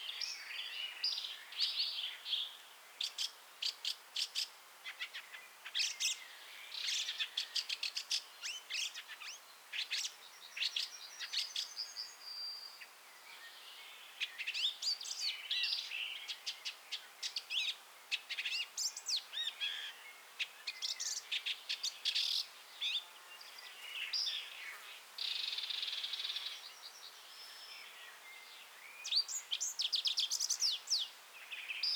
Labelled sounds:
Red-backed Shrike (Lanius collurio)